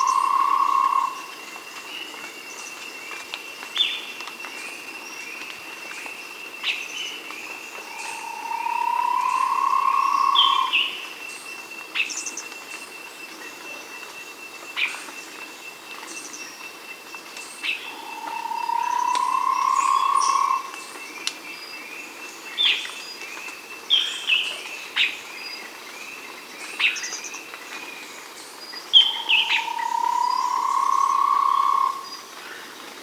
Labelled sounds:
White-breasted Tapaculo (Eleoscytalopus indigoticus)
- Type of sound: song